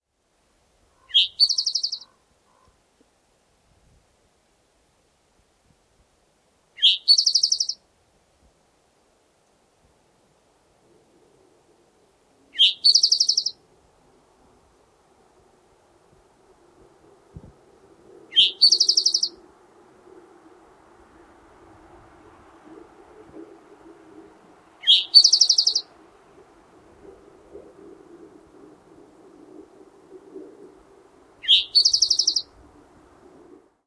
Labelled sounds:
Spotted Towhee (Pipilo maculatus)
- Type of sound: song
- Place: Devil's Canyon Campground, San Juan County, Utah, United States
- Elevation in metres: 2200
- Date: 2011-04-02 10:51
- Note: Responding to playback of its own song